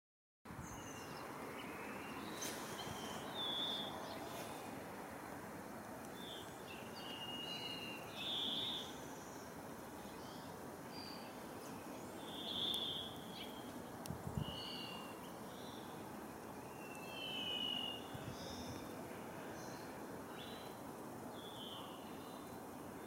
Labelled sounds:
Varied Thrush (Ixoreus naevius)
- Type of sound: call, song
- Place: Saanich (near Victoria), Capital, British Columbia, Canada
- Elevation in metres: 70
- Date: 2024-03-05 07:00
- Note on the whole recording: Distant traffic noise. Residential area with garry oaks, douglas-fir etc